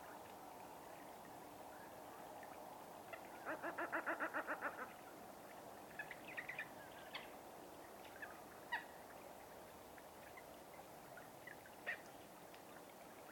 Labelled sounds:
Black-tailed Godwit (Limosa limosa)
- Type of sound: call